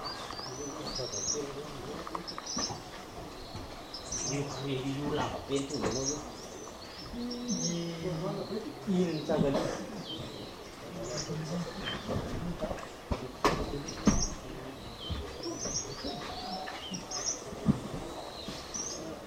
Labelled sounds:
Madagascar Mannikin (Lepidopygia nana)
- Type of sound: call
- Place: Centr'est Hotel, Ranomafana NP, Fianarantsoa Prov., Madagascar
- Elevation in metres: 650
- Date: 2016-11-24 06:00
- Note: Looked to be nesting in a palm at the C'entrest Hotel